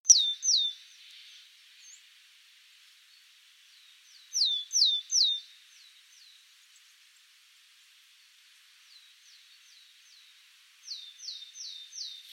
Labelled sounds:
Willow Tit (Poecile montanus)
- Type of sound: song
- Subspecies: kleinschmidti
- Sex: male
- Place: Barnsley District (near Manvers), South Yorkshire, England, United Kingdom
- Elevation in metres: 20
- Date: 2019-03-21 16:00
- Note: Radio tracked bird. Caught and ringed/tagged on 2019-03-19 and tracked for three days. Aged/sexed as a 2CY male